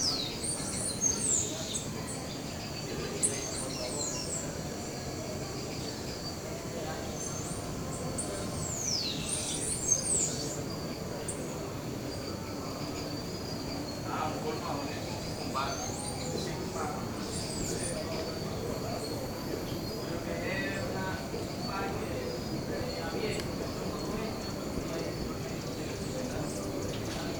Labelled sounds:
Bananaquit (Coereba flaveola)
- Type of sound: song